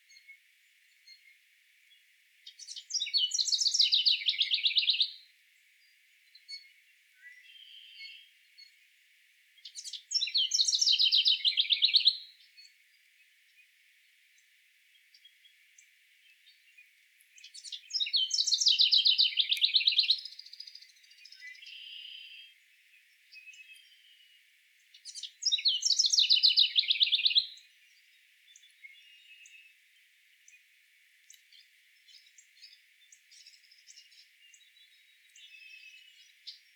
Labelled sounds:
House Wren (Troglodytes aedon)
- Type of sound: call